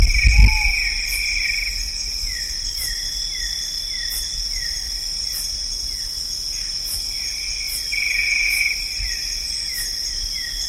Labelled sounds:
Reddish Scops Owl (Otus rufescens)
- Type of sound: song
- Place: Sumatra, Way Kambas, Indonesia
- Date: 2002-04-27
- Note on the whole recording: Previously published on AVoCet as AV5375. Certainty: 100%. ID determined by: not specifically indicated; recordist normally sees birds recorded and indicates if any question; matches cut in Birds of Tropical Asia 3. GPS: GeoHack